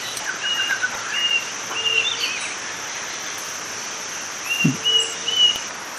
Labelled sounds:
Rufous-tailed Jacamar (Galbula ruficauda)
- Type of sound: song
- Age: adult
- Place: Aparecida de Goiânia, Viveiro Madeira Real, Goiás, Brazil
- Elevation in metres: 750
- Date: 2022-03-26 8:15